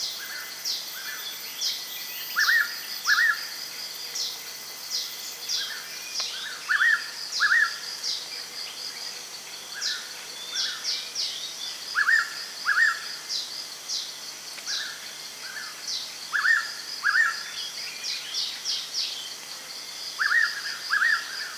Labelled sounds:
Blue-winged Pitta (Pitta moluccensis)
- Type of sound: song